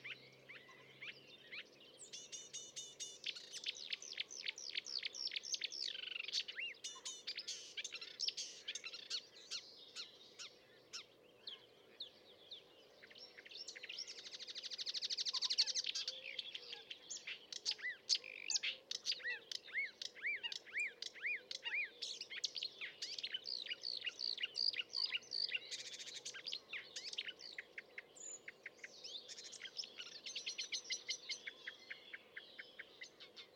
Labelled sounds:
Marsh Warbler (Acrocephalus palustris)
- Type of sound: song